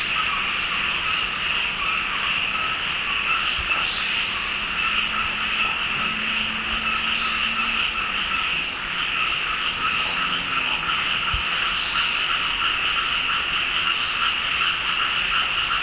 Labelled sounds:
Collared Scops Owl (Otus lettia)